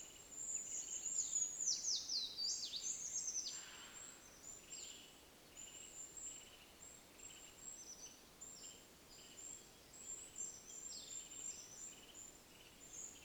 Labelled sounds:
Eurasian Treecreeper (Certhia familiaris)
- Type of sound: song